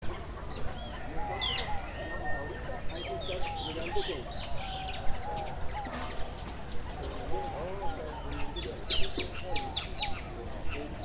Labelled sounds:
Mangrove Hummingbird (Amazilia boucardi)
- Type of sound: call
- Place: Puntarenas, Provincia de Puntarenas, Costa Rica
- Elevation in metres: 10
- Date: 2017-01-24 06:30